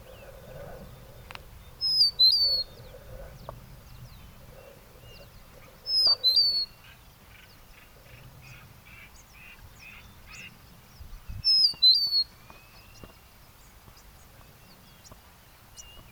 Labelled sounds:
Rufous-naped Lark (Mirafra africana)
- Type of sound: song